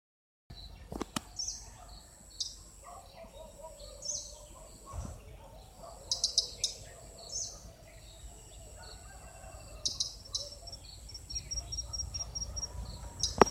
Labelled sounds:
Tickell's Blue Flycatcher (Cyornis tickelliae)
- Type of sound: call
- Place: Yelagiri, Vellore, Tamil Nadu, India
- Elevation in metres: 1000
- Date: 2017-10-22 06:30
- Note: A bird was hunting insects in the backyard of a house and intermittently calling